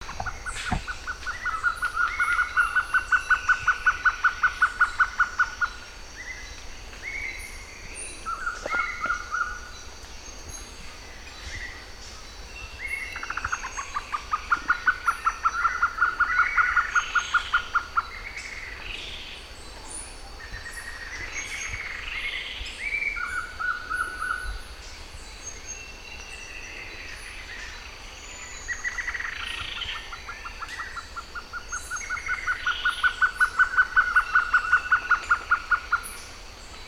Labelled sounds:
Guianan Trogon (Trogon violaceus)
- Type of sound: song
- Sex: male
- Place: Caracaraí, Roraima, Brazil
- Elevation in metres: 100
- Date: 2016-01-22 09:00